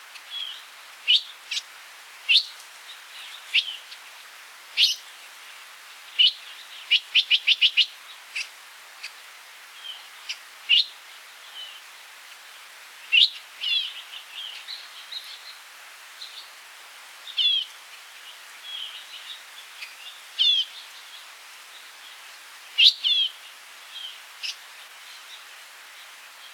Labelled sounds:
Stripe-throated Yuhina (Yuhina gularis)
- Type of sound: call